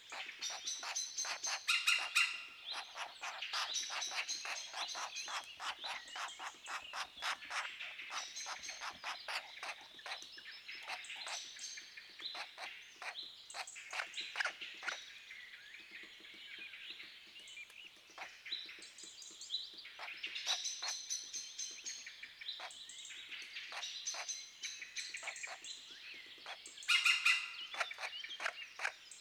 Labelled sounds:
European Green Woodpecker (Picus viridis)